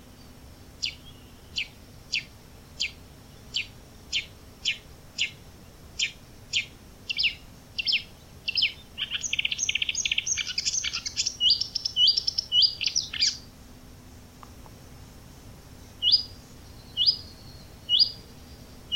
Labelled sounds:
Marsh Warbler (Acrocephalus palustris)
- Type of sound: song